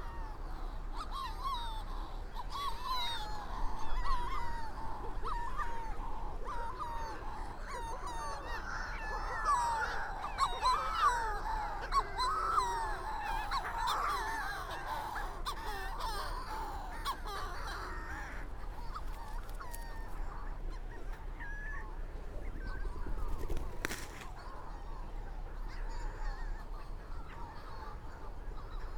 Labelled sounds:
Manx Shearwater (Puffinus puffinus)
- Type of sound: call